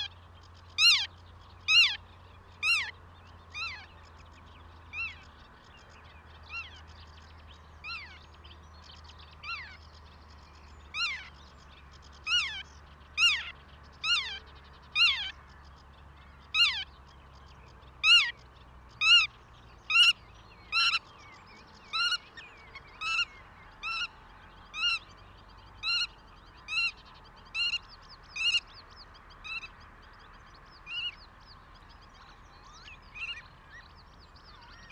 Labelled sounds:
Black-tailed Godwit (Limosa limosa)